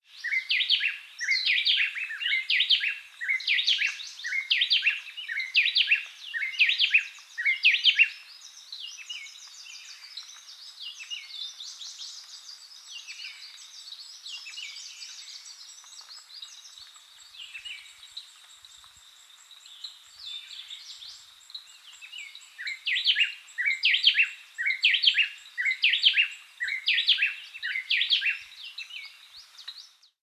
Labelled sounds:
Grey-breasted Wood Wren (Henicorhina leucophrys)
- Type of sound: song
- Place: Abra Patricia road, San Martín, Peru
- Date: 2008-01-05 06:30
- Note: ID certainty 80%. (Archiv. tape 526 side A track 74 seq. A)